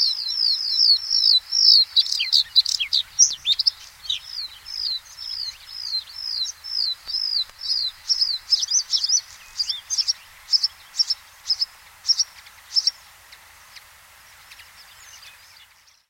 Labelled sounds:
Bluethroat (Luscinia svecica)
- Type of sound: song